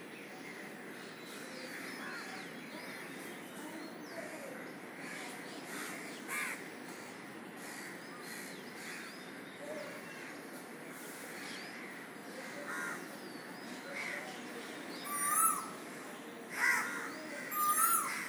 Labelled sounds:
Asian Koel (Eudynamys scolopaceus)